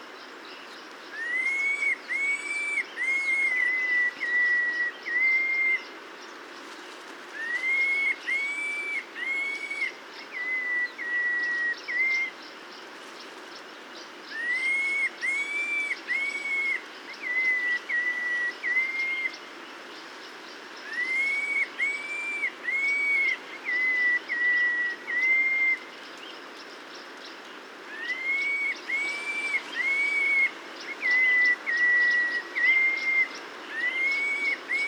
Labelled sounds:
Black-crowned Barwing (Actinodura sodangorum)
- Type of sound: song